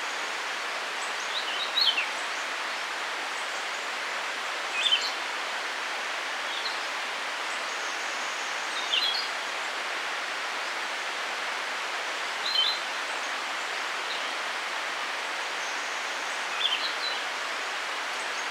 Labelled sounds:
Andean Solitaire (Myadestes ralloides)
- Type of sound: song